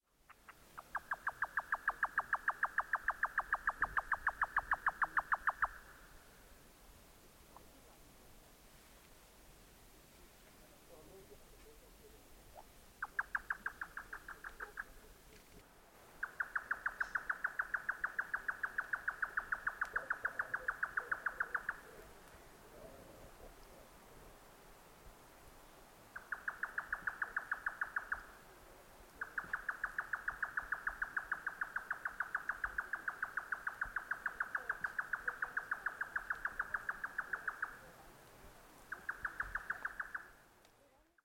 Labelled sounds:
Grey Nightjar (Caprimulgus jotaka)
- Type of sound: song
- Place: Eagles Nest Lama Camp, India
- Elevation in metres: 2100
- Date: 2015-04-06 18:00
- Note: One or two birds singing at 1800 in front of Lama Camp. Several in area, moving around. One seen